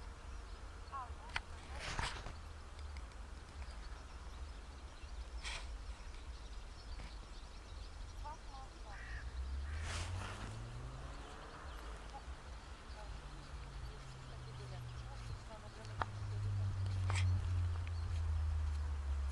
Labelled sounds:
European Goldfinch (Carduelis carduelis)
- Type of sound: call